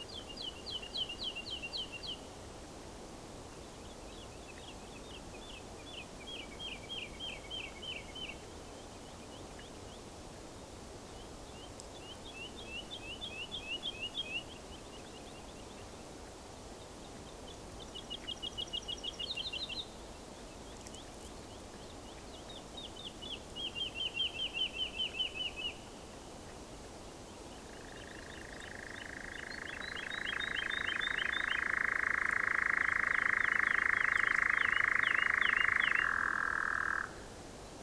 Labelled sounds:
European Nightjar (Caprimulgus europaeus)
- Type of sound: song